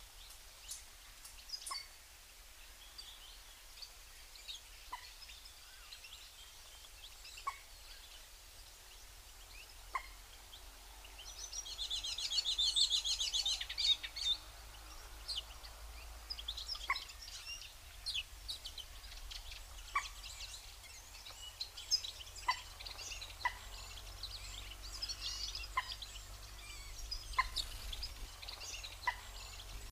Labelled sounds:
European Goldfinch (Carduelis carduelis)